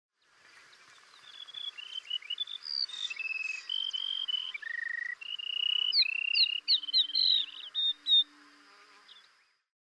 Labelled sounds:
Angolan Lark (Mirafra angolensis)